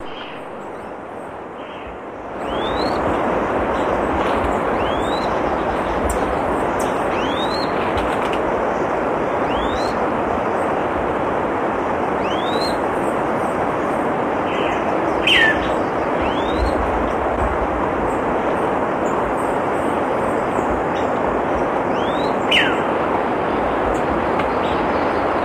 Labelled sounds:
Cerulean-capped Manakin (Lepidothrix coeruleocapilla)
- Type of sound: call
- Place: San Pedro, Manu Road, Cusco, Peru
- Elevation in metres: 1380